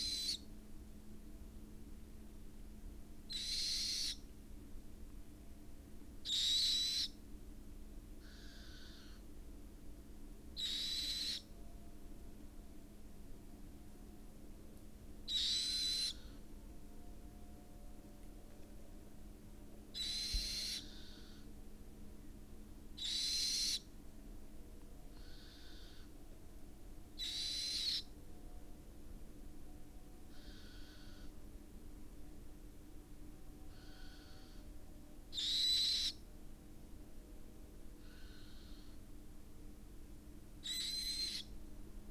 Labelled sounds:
Little Owl (Athene noctua)
- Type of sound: call